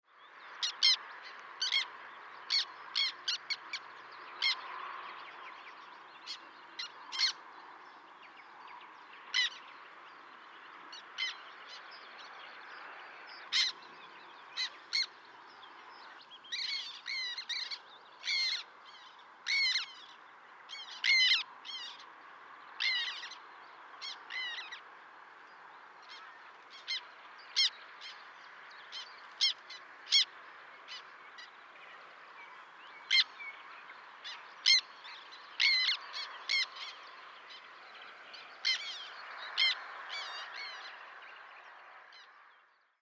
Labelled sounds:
Black Tern (Chlidonias niger)
- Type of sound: call
- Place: Herculesdammarna, Kristianstad Skåne län, Sweden
- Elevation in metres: 0
- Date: 2018-05-10 12:08